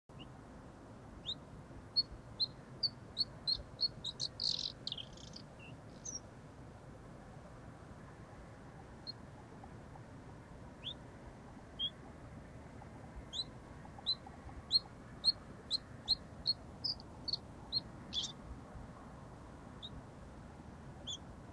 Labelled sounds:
Bluethroat (Luscinia svecica)
- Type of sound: song
- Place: Dahme-Spreewald (near Heidesee), Brandenburg, Germany
- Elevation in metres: 30
- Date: 2019-08-27 05:35